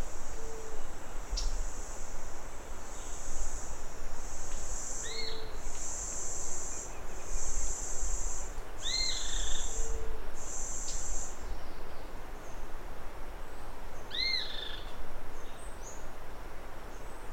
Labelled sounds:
Cliff Flycatcher (Hirundinea ferruginea)
- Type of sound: song